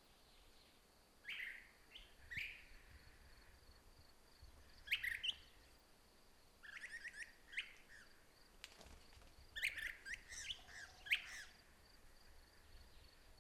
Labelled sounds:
Brown-crested Flycatcher (Myiarchus tyrannulus)
- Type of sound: call